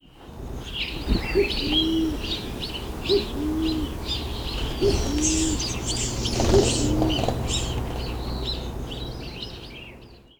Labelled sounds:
Band-tailed Pigeon (Patagioenas fasciata)
- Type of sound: song
- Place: Atascadero, California, Cerro Alto Campground, United States
- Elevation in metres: 320
- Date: 2014-06-22 7:43